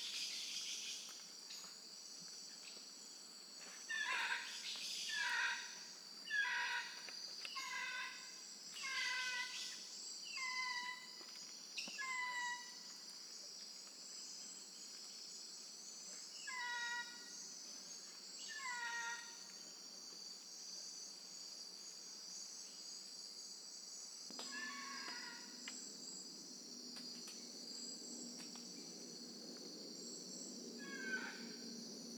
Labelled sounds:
Red-throated Caracara (Ibycter americanus)